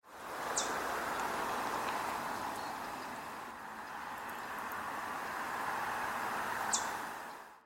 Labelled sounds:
Zitting Cisticola (Cisticola juncidis)
- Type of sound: call
- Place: Estuário do Âncora, Caminha, Viana do Castelo, Portugal
- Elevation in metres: 0
- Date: 2022-12-03 09:35